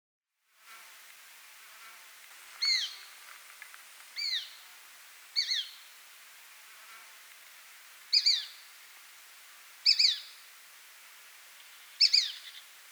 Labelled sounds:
Shikra (Accipiter badius)
- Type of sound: call
- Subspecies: cenchroides
- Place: Zhelturanga, Taukum Desert, Kazakhstan
- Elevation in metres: 370
- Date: 2013-07-22 18:00
- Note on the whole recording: Adult female